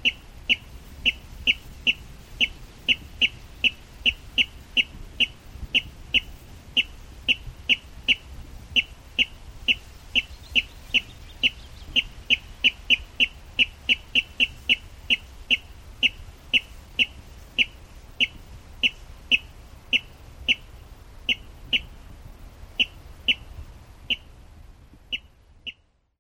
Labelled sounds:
Water Rail (Rallus aquaticus)
- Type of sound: song